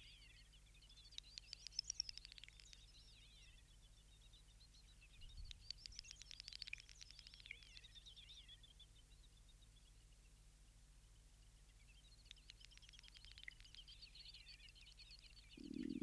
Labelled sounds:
Great Snipe (Gallinago media)